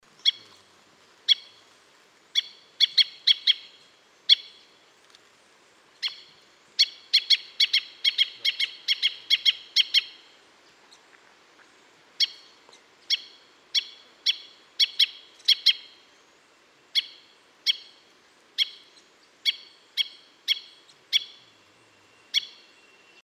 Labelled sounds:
Trilling Cisticola (Cisticola woosnami)
- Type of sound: call
- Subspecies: lufira
- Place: Mwekera College Forest, Copperbelt Province, Zambia
- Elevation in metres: 1200
- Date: 2021-12-09